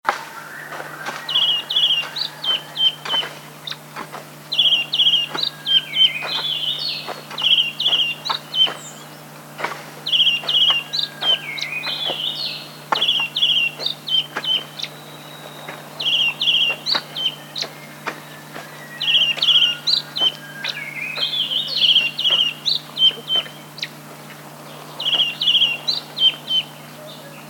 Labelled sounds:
Island Thrush (Turdus poliocephalus)
- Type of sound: song
- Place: Mount Data National Park, Mountain Province, Luzon, Philippines
- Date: 2006-01-01
- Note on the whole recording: Bird singing from near tree top between fields